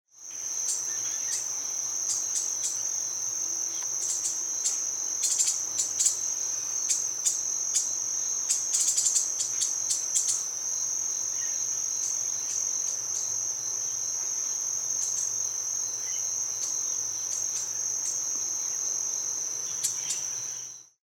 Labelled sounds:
Cabanis's Wren (Cantorchilus modestus)
- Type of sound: call
- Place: Los Tarrales, Guatemala
- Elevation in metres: 800
- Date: 2008-10-08